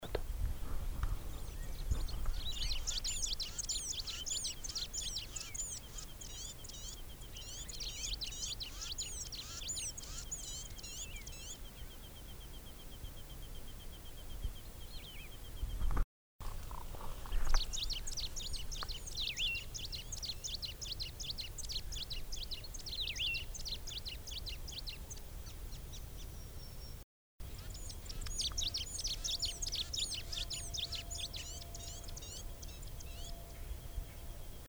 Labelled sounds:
Long-tailed Reed Finch (Donacospiza albifrons)
- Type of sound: song
- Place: Campo Avalos, Rio Mirinay-cerca Casco Cambai, Monte Caseros, Corrientes, Argentina
- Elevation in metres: 80
- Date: 2010-08-20